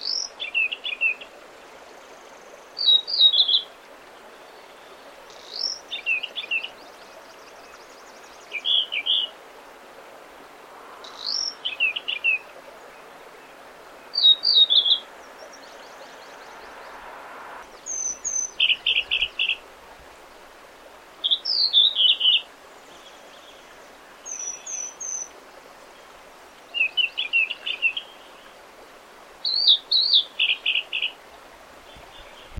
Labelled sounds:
Firethroat (Calliope pectardens)
- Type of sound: song